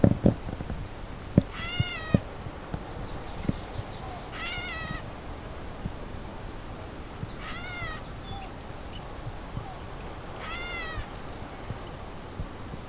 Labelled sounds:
Grey Catbird (Dumetella carolinensis)
- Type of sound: call
- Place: Seal Island, Yarmouth County, Nova Scotia, Canada
- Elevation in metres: 10
- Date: 2016-06-05 07:40
- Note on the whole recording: Recorded on Seal Island. Zoom H2n